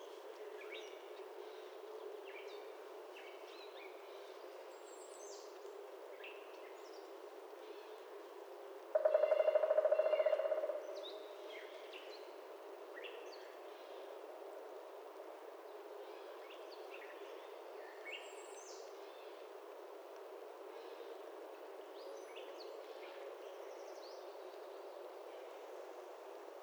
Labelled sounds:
Pileated Woodpecker (Dryocopus pileatus)
- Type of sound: drumming